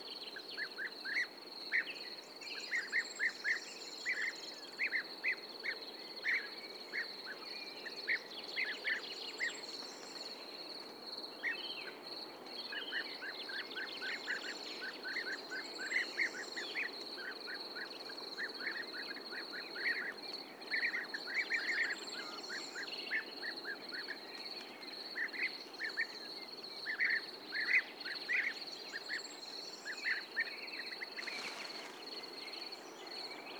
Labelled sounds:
European Bee-eater (Merops apiaster)
- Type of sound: call
- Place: Primorsko North, Bulgaria
- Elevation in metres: 80
- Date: 2022-05-11 20:13
- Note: A flock of 25 briefly landed in a tree. Flying off at the end